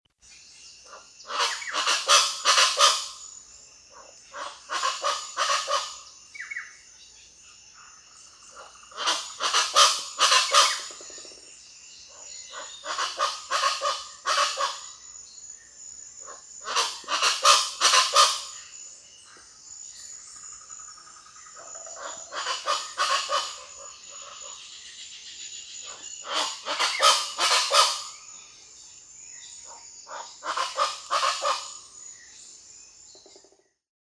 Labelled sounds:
Little Chachalaca (Ortalis motmot)
- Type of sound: song
- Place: Kabalebo, Sipaliwini, Suriname
- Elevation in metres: 90
- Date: 2019-04-23 06:30